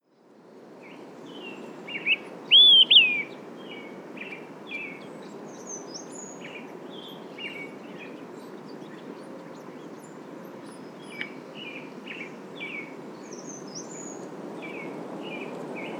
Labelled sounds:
Olive-sided Flycatcher (Contopus cooperi)
- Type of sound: song
- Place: Atascadero, Cerro Alto Campground, San Luis Obispo County, California, United States
- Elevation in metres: 300
- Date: 2020-04-25 09:05